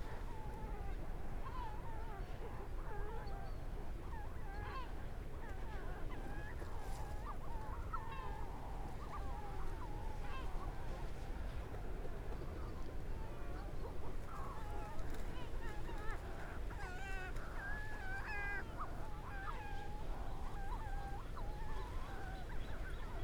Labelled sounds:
Manx Shearwater (Puffinus puffinus)